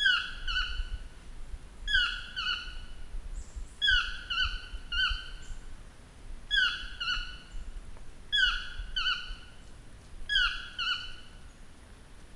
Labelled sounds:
Yellow-throated Toucan (Ramphastos ambiguus)
- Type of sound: song